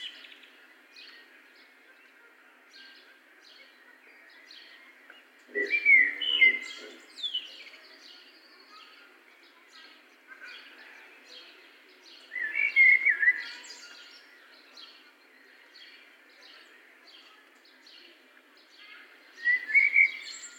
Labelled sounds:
Common Blackbird (Turdus merula)
- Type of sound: song